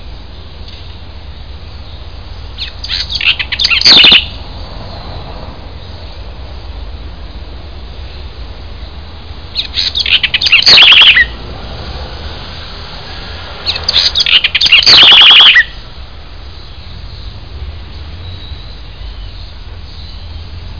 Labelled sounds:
House Wren (Troglodytes aedon)
- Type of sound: song
- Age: adult
- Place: Santa Teresa, Espirito Santo, Brazil
- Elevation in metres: 650
- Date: 2019-12-12 10:30